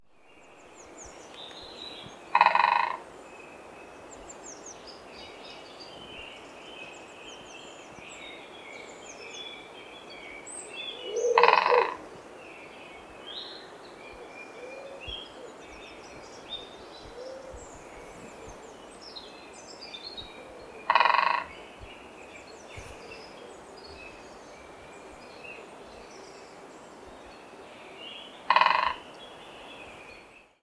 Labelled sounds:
Great Spotted Woodpecker (Dendrocopos major)
- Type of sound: drumming
- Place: Arrondissement de Pontivy (near Saint-Aignan), Morbihan, Bretagne, France
- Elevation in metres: 80
- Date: 2022-01-19 09:00